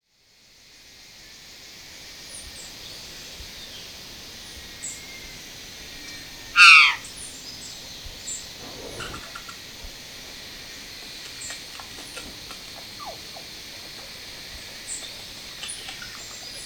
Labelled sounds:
Curl-crested Jay (Cyanocorax cristatellus)
- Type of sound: call
- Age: adult
- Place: Campos do Jordão, São Paulo, Brazil
- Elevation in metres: 1200
- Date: 2021-03-14 18:00